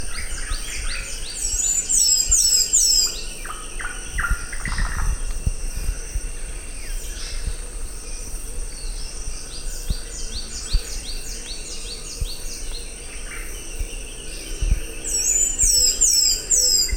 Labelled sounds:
Dusky-blue Flycatcher (Muscicapa comitata)
- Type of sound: song
- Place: Atewa Range Forest Reserve, Eastern Region, Ghana
- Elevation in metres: 340
- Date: 2019-02-06 07:00
- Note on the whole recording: I believe the downward trill also came from the flycatcher. This bird didn't give the characteristic rattle call